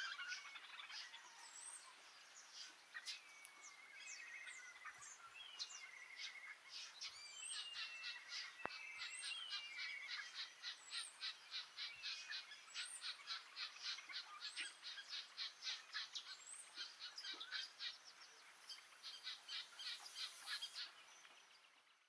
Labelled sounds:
Black-headed Weaver (Ploceus melanocephalus)
- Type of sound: call